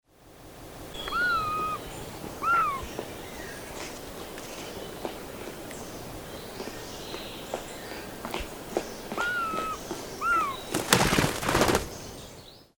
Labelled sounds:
Masked Trogon (Trogon personatus)
- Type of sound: song
- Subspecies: personatus
- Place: Napo: 'Cabañas San Isidro', 1-2 km SW Cosanga, Ecuador
- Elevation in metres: 2050